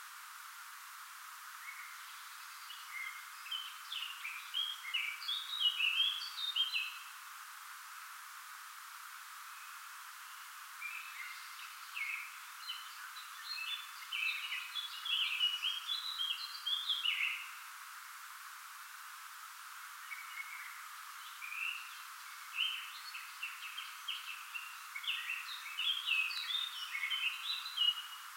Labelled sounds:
Eurasian Blackcap (Sylvia atricapilla)
- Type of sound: song